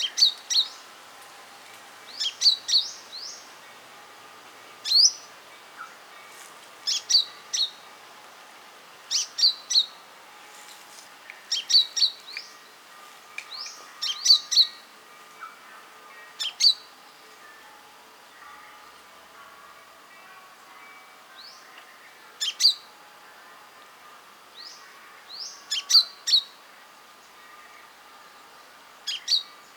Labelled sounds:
Brown-throated Sunbird (Anthreptes malacensis)
- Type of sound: song